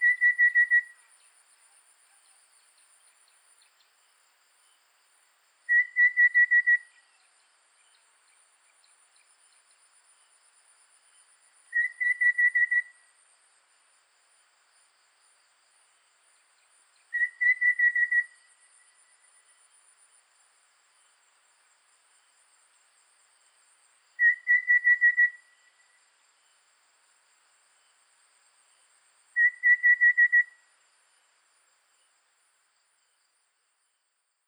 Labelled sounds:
Buff-chested Babbler (Cyanoderma ambiguum)
- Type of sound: song